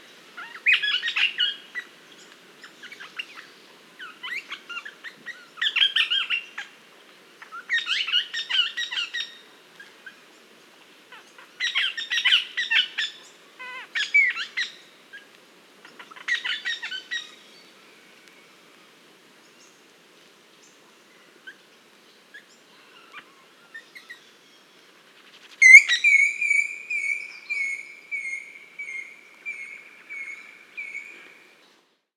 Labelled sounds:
Australian Ringneck (Barnardius zonarius)
- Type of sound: call